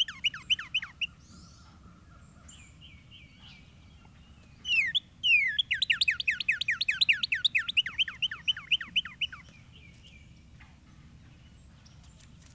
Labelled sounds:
Northern Cardinal (Cardinalis cardinalis)
- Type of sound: song